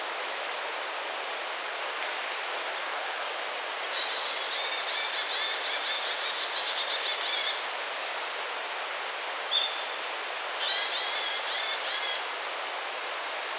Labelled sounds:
Varied Tit (Sittiparus varius)
- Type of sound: call
- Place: Kogawa Dam, Kumamoto, Japan
- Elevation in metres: 130
- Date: 2019-12-12 14:20